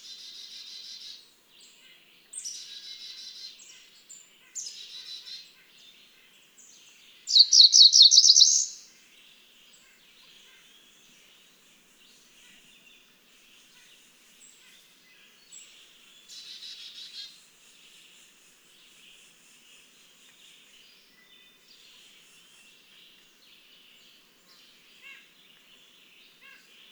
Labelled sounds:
Cerulean Warbler (Setophaga cerulea)
- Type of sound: song